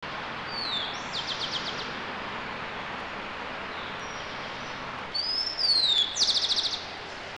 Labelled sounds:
Rufous-collared Sparrow (Zonotrichia capensis)
- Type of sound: song
- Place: Tambomachay - near Cusco city, Peru
- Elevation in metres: 3725
- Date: 2008-01-24 08:00
- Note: Variable number of syllables in thrills